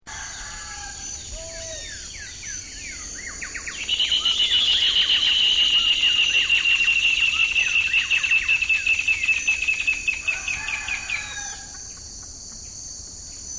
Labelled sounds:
Pale-legged Hornero (Furnarius leucopus)
- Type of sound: duet, song
- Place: Hamburgo, Riberalta, Beni, Bolivia
- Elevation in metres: 135
- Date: 1994-04-04 7:15
- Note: Sung by three birds! Most of the song sounds distorted because the recording level was set too high. Along the water edge (swamp along the Rio Beni)